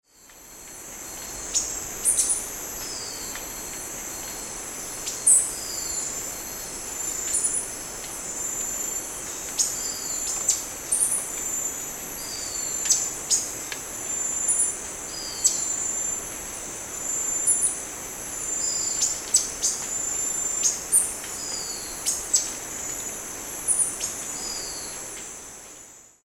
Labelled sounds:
Tawny-crested Tanager (Tachyphonus delatrii)
- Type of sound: call
- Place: Esmeraldas: Corriente Grande, Río Guaduero, Ecuador
- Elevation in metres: 300
- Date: 2001-04-30